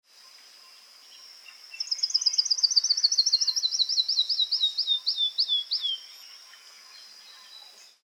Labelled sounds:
White-breasted Nigrita (Nigrita fusconotus)
- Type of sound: song
- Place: Buhoma, Bwindi Impenetrable Forest, Uganda
- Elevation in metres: 1500
- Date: 2015-03-01 17:06